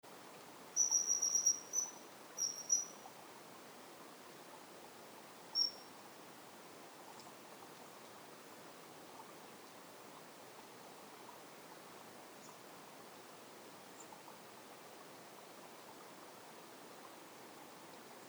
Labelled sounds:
Common Kingfisher (Alcedo atthis)
- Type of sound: flight call
- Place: Bobingen / Schwettinger -in Bayern, Germany
- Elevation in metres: 516
- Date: 2018-11-10